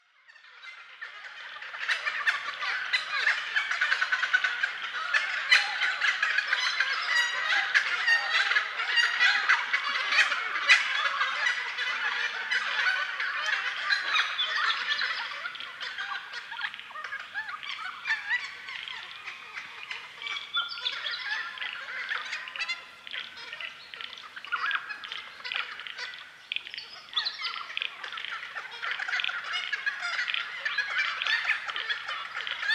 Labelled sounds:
Noisy Friarbird (Philemon corniculatus)
- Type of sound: call, song
- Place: Capertee National Park, NSW, Australia
- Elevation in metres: 440
- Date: 2015-08-21 09:00